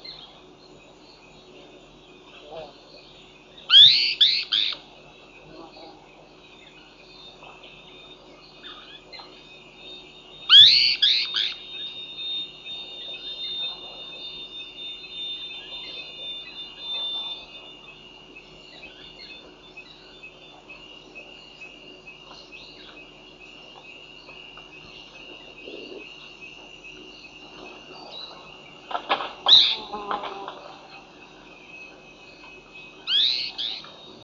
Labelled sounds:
Lesser Kiskadee (Philohydor lictor)